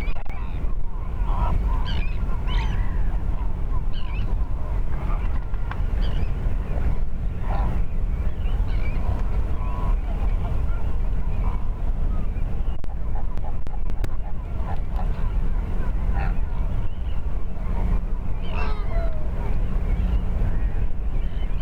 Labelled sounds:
Sandwich Tern (Thalasseus sandvicensis)